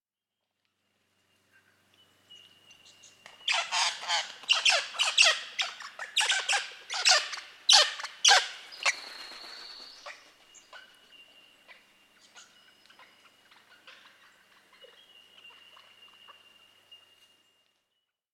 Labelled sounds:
Crimson Rosella (Platycercus elegans)
- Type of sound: flight call
- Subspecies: elegans
- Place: Blue Mountains National Park South, New South Wales, Australia
- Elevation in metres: 600
- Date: 2015-05-17 08:30